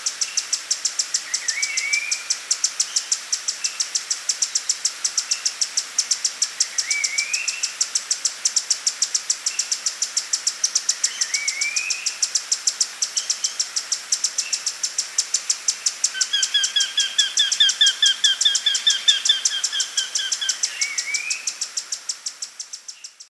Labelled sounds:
Violet-capped Woodnymph (Thalurania glaucopis)
- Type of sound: flight call